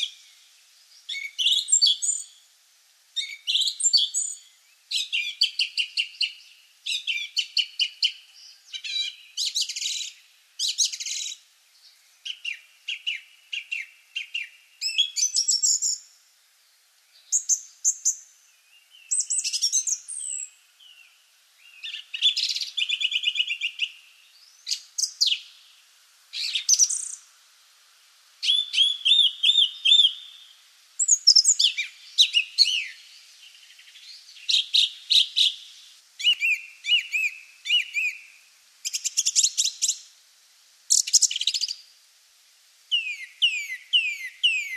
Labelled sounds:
Song Thrush (Turdus philomelos)
- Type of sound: song